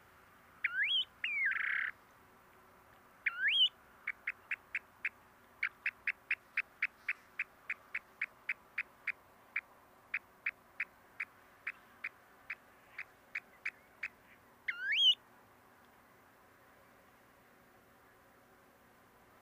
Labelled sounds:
Snowy Plover (Charadrius nivosus)
- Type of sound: call